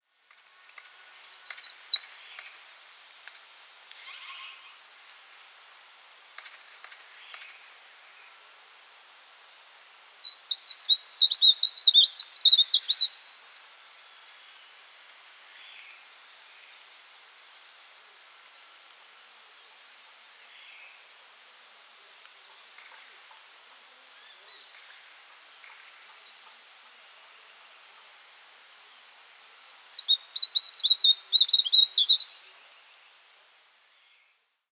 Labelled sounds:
Verditer Flycatcher (Eumyias thalassinus)
- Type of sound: song
- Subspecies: thalassinus
- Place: Tarkeghyang (near Helambu), Bagmati, Central Region, Nepal
- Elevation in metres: 2600
- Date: 2023-03-31 09:38